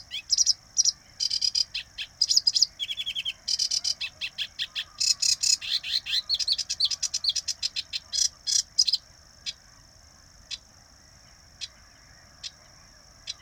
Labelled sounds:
Sedge Warbler (Acrocephalus schoenobaenus)
- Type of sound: song